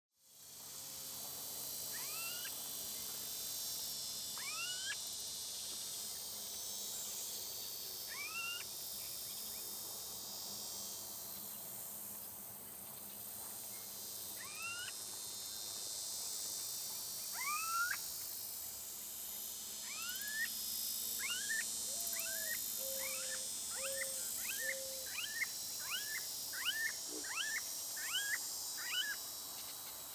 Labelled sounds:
Smooth-billed Ani (Crotophaga ani)
- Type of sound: call, flight call
- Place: Arthur R. Mitchell Loxahatchee Natonal Wildlife Refuge, Palm Beach, Florida, United States
- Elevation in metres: 10
- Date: 2015-07-17 09:05
- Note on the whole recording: -distant bird calls several times, near bird on nest tree responds once, distant bird calls more rapidly in flight and near bird then calls several more times -on trees along canal surrounded by marsh